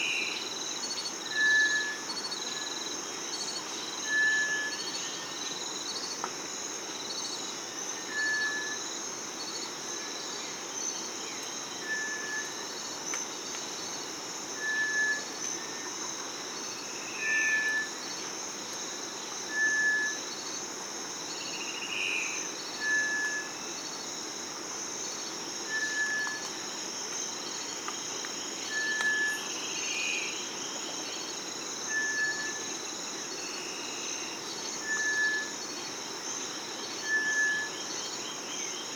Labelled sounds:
Cinereous Tinamou (Crypturellus cinereus)
- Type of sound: song